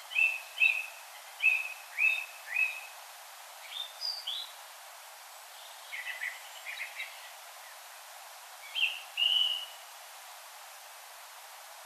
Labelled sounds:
Song Thrush (Turdus philomelos)
- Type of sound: song